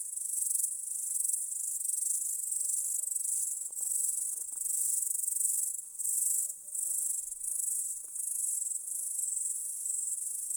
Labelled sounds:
Calabrian Green Bush-cricket (Tettigonia silana)
- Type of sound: calling song